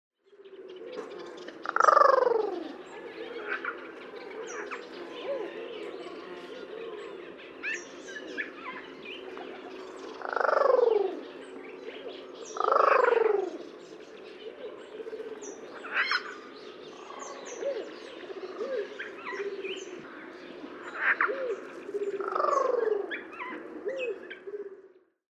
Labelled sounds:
Mourning Collared Dove (Streptopelia decipiens)
- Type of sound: call
- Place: Simbo resort, Lake Langano, Ethiopia
- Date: 2015-12-08 8:00